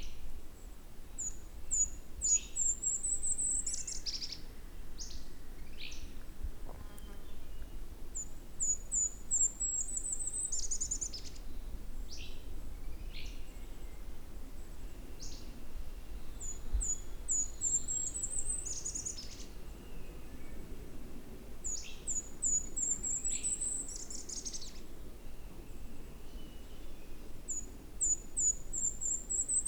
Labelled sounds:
Golden-crowned Kinglet (Regulus satrapa)
- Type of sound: song